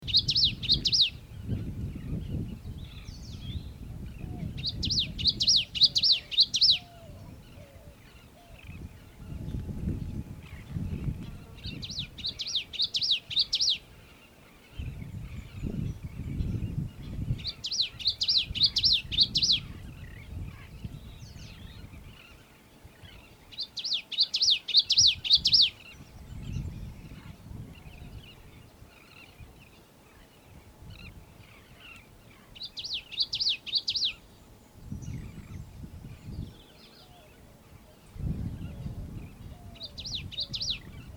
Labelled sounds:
Common Yellowthroat (Geothlypis trichas)
- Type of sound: song
- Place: Estero Santa Cruz, Sonora, Mexico
- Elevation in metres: 0
- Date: 2014-05-20 06:30